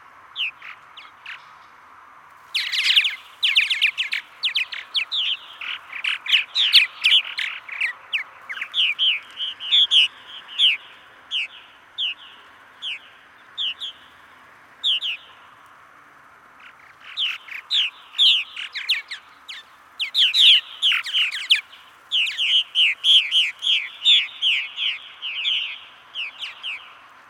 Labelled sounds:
Purple Martin (Progne subis)